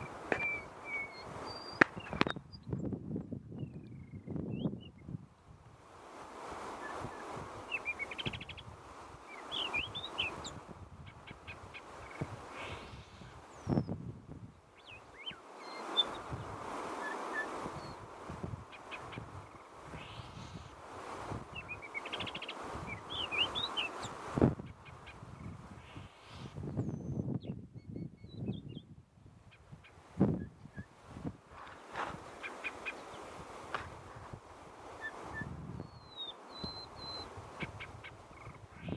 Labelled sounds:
Chestnut-vented Warbler (Curruca subcoerulea)
- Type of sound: song